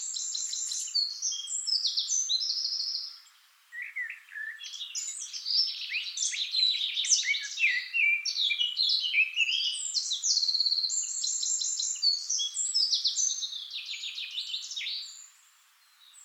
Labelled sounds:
Eurasian Blackcap (Sylvia atricapilla)